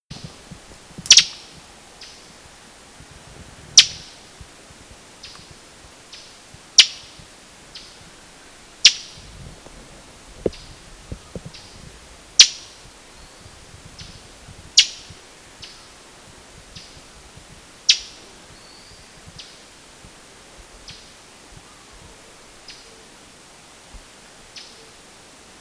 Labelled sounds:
Evergreen Forest Warbler (Bradypterus lopezi)
- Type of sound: call
- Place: Nyamigado camp (and day trips from here), Mafwemiro forest, Mpwapwa, Dodoma Region, Tanzania
- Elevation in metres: 1990
- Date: 2019-06-15 18:21